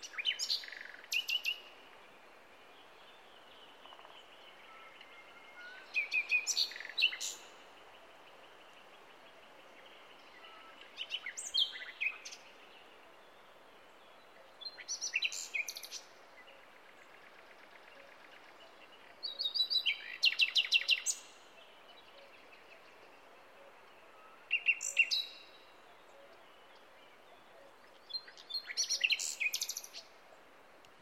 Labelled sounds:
Common Nightingale (Luscinia megarhynchos)
- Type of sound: song